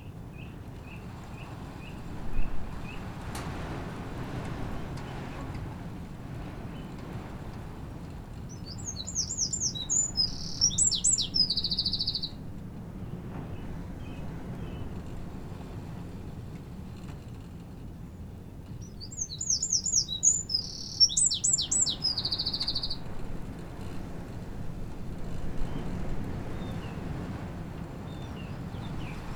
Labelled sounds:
Eurasian Wren (Troglodytes troglodytes)
- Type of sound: song